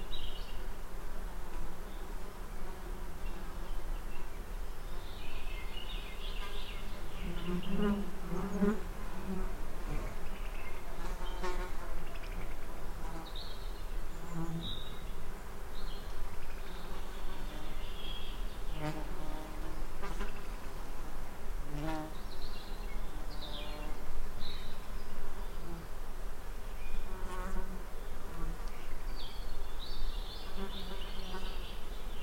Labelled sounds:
Hazel Grouse (Tetrastes bonasia)